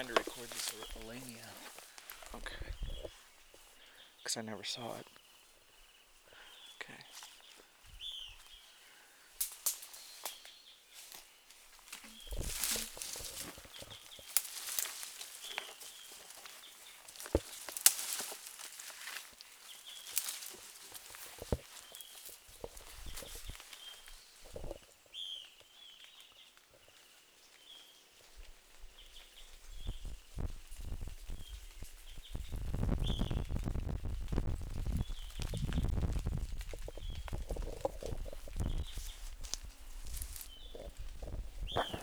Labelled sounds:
Sierran Elaenia (Elaenia pallatangae)